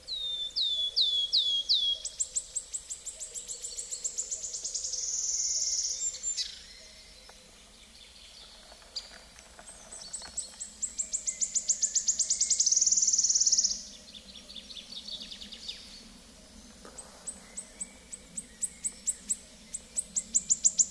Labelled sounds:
Wood Warbler (Phylloscopus sibilatrix)
- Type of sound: song